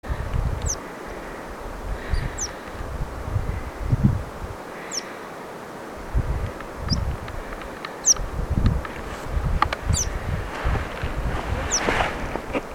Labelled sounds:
Buff-bellied Pipit (Anthus rubescens)
- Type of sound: alarm call
- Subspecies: japonicus
- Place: Momskiy Natsional'nyy Ulus, Sakha Republic, Russian Federation
- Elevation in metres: 1200
- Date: 2021-07-01 08:00